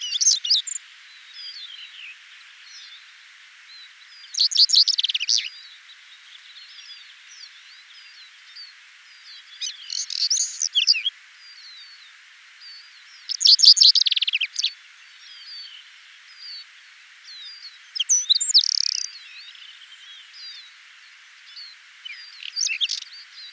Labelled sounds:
Whinchat (Saxicola rubetra)
- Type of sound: song